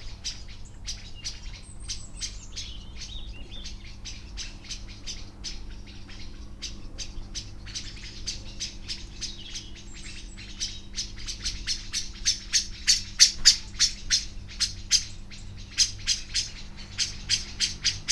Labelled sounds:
Common Blackbird (Turdus merula)